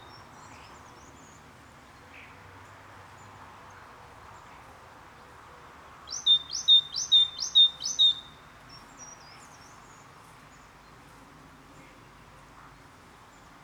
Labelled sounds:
Great Tit (Parus major)
- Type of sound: song